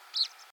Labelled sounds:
Richard's Pipit (Anthus richardi)
- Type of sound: flight call
- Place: Plovan, Finistère, Bretagne, France
- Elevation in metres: 10
- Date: 2018-11-01 12:30
- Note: Enregistré avec Olympus LS-12 et micro ME52W sur parabole homemade. High pass 1khz